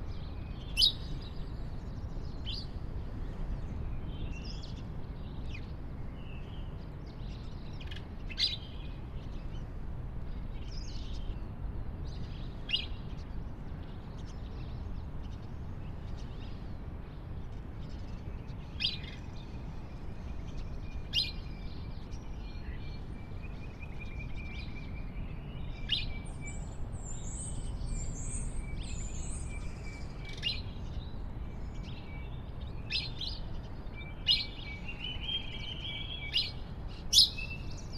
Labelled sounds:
House Sparrow (Passer domesticus)
- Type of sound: call